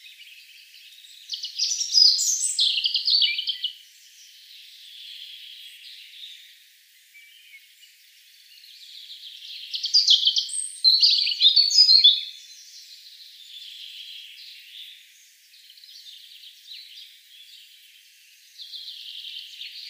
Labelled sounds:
European Robin (Erithacus rubecula)
- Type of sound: song